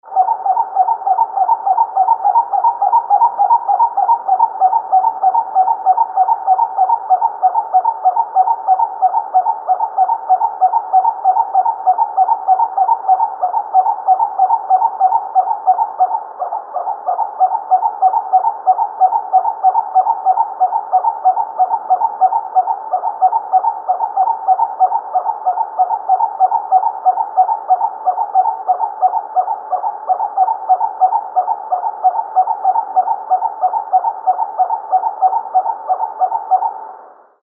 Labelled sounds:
Spot-winged Wood Quail (Odontophorus capueira)
- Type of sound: song
- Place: San Pedro Mi, Itapua, Paraguay
- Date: 2001-10-05